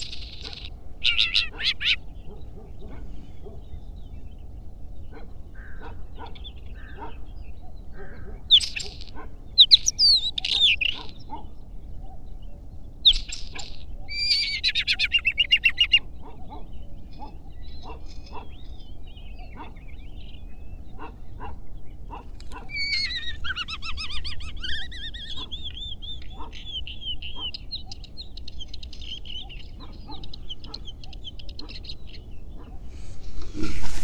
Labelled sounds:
Isabelline Wheatear (Oenanthe isabellina)